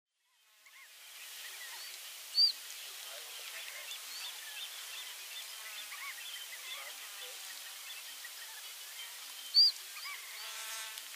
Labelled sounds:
Common Chiffchaff (Phylloscopus collybita)
- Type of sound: call
- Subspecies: tristis
- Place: Barr al Hikman, Oman
- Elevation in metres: 0
- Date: 2012-12-16 06:30